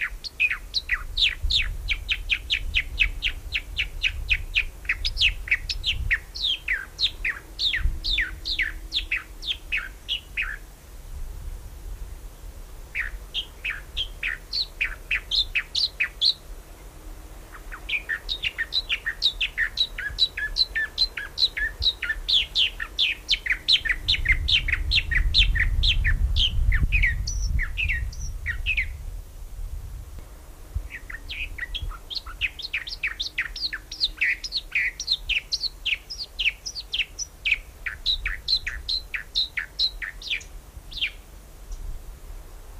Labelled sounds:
Bahama Mockingbird (Mimus gundlachii)
- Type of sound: song